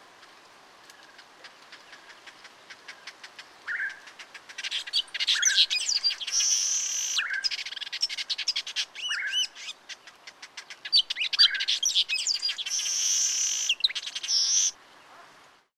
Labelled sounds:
Village Weaver (Ploceus cucullatus)
- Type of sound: song